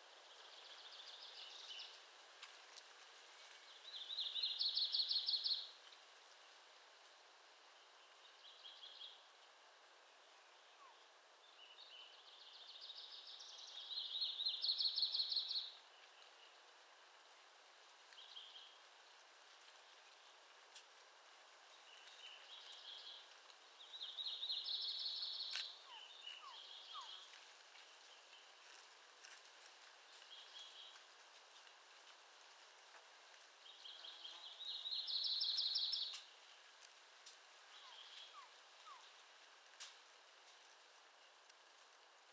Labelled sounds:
Mountain Trogon (Trogon mexicanus)